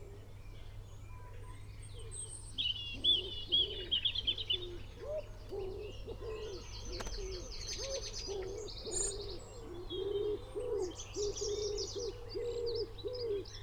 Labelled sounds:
European Robin (Erithacus rubecula)
- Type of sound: song